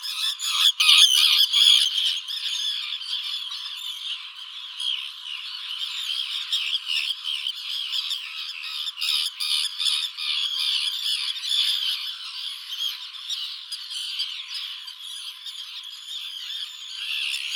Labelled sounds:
Arctic Tern (Sterna paradisaea)